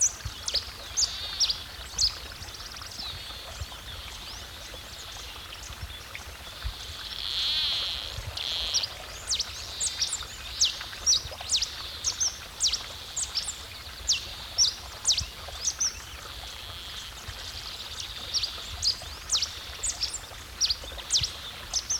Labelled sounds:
Tucuman Mountain Finch (Poospiza baeri)
- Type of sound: song